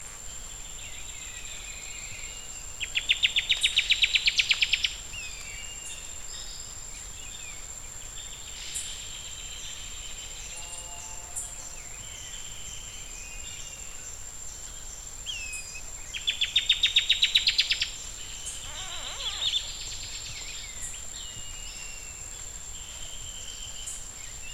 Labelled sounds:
Pacific Antwren (Myrmotherula pacifica)
- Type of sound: song
- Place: Silanche reserve, Pichincha, Ecuador
- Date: 2006-02-25 12:00
- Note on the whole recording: ID certainty 100%. (Archiv. tape 195 side A track 35 seq. A)